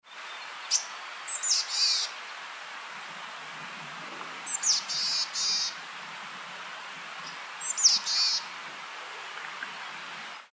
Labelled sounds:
Boreal Chickadee (Poecile hudsonicus)
- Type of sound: call
- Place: Parc national de la Gaspésie (secteur du Mont Logan), La Haute-Gaspésie, Québec, Canada
- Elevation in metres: 850
- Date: 2018-06-25 08:11
- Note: See XC467700. Habitat: mature coniferous forest